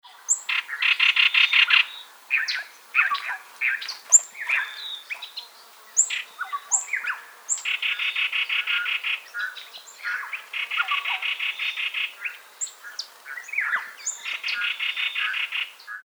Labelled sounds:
Miombo Tit (Melaniparus griseiventris)
- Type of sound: song
- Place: Mutinondo Wilderness area, Northern Province, Zambia
- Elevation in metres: 1500
- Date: 2020-03-14